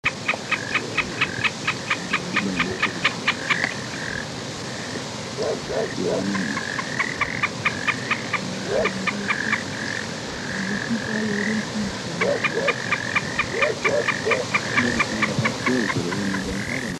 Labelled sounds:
Puna Snipe (Gallinago andina)
- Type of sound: Calls from ground
- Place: Puno: Abra La Raya, Peru
- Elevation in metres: 4300
- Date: 1983-12-18
- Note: A female? Ref: NK 1983-84 IA 46a